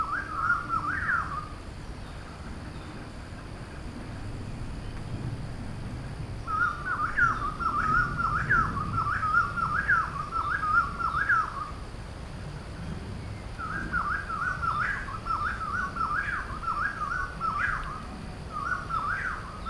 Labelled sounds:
Spotted Wood Quail (Odontophorus guttatus)
- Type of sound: song
- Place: El Toucanet Lodge, Costa Rica
- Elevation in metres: 2000
- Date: 2022-04-05 17:00